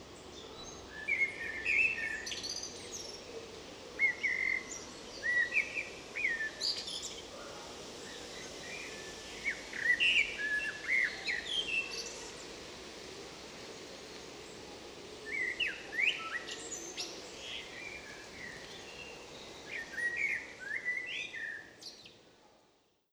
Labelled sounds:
Common Blackbird (Turdus merula)
- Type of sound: song